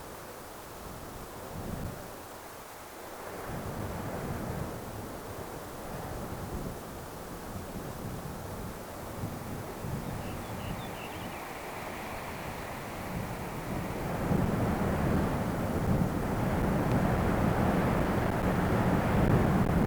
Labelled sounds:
Common Rock Thrush (Monticola saxatilis)
- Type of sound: song